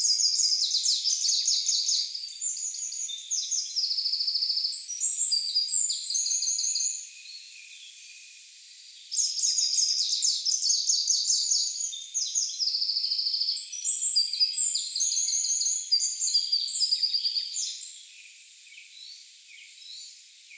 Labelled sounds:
Greenish Warbler (Phylloscopus trochiloides)
- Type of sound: song